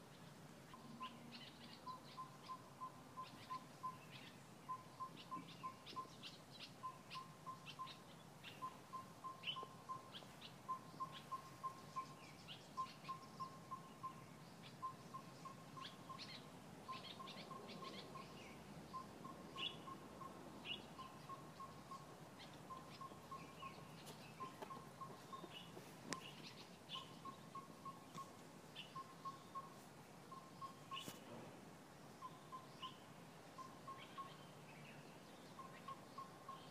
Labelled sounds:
Yellow-rumped Tinkerbird (Pogoniulus bilineatus)
- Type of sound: song
- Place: Nairobi, Nairobi County, Kenya
- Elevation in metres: 1800
- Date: 2017-05-24 07:10
- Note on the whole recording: I paused the recording to cut out background interference